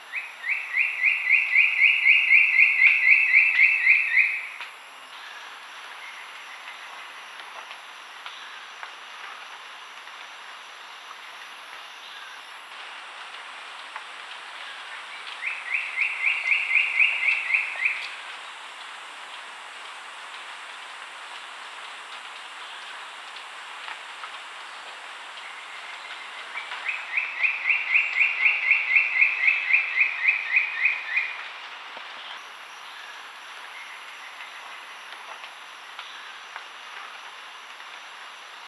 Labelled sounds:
Cocoa Woodcreeper (Xiphorhynchus susurrans)
- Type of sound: song